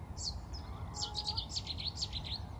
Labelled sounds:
Cetti's Warbler (Cettia cetti)
- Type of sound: song
- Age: adult
- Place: 1st screen at Otmoor RSPB, Oxfordshire, England, United Kingdom
- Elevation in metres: 60
- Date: 2023-04-08 08:30
- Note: Song phrase from bird near edge of reedbed